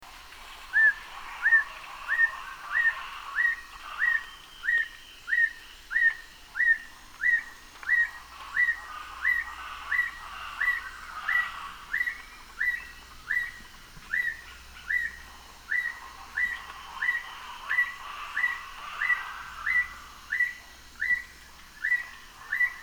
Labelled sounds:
Black Bushbird (Neoctantes niger)
- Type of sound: song
- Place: El Para, east of Archidona, Napo, Ecuador
- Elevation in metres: 750
- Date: 2011-01-24 09:55
- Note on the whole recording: probably from a female bird; playback of this cut brought in only a female individual, and a male was never seen in the area